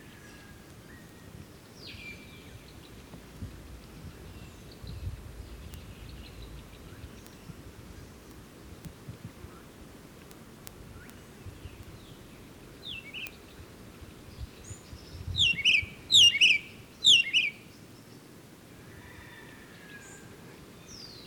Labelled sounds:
Plumbeous-backed Thrush (Turdus reevei)
- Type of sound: song